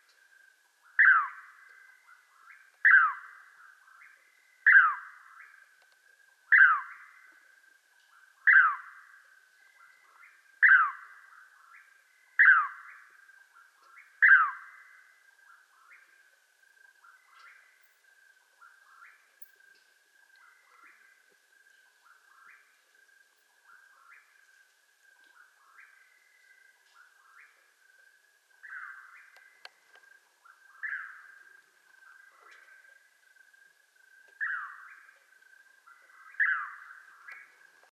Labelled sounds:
Eared Poorwill (Nyctiphrynus mcleodii)
- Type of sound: song